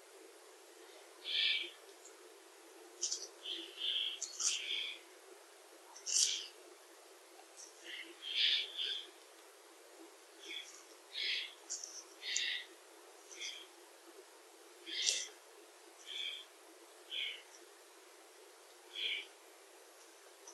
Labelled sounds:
Eurasian Jay (Garrulus glandarius)
- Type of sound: alarm call